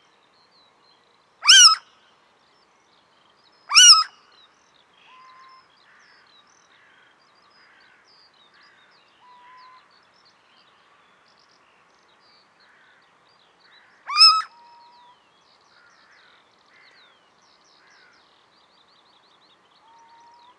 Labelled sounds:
Little Owl (Athene noctua)